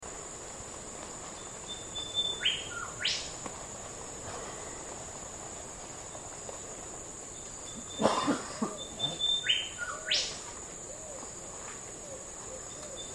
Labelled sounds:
Melanesian Whistler (Pachycephala chlorura)
- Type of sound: call, song
- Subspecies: intacta
- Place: Loru, Espiritu Santo, Vanuatu
- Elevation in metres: 30
- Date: 2010-03-11